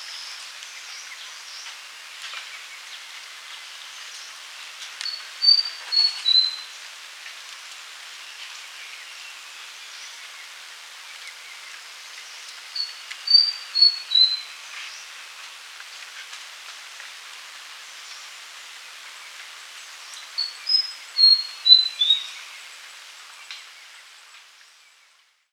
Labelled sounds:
White-throated Fantail (Rhipidura albicollis)
- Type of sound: song